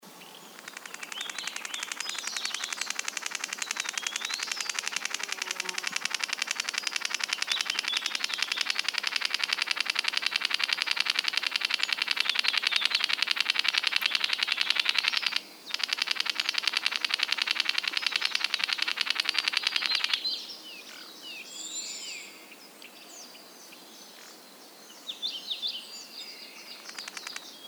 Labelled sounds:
Brown Bush Warbler (Locustella luteoventris)
- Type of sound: song
- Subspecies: luteoventris
- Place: Wawu Shan (summit), Sichuan, China
- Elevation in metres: 2700
- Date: 2006-05-03 10:00